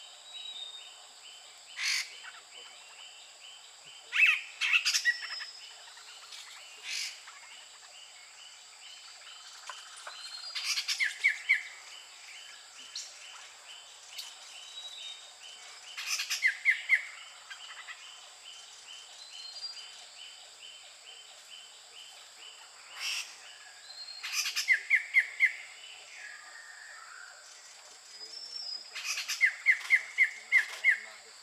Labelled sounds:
Penan Bulbul (Alophoixus ruficrissus)
- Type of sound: song
- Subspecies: ruficrissus
- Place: Mt. Trusmadi Forest Reserve, Malaysia
- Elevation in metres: 1300
- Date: 2023-03-28 07:46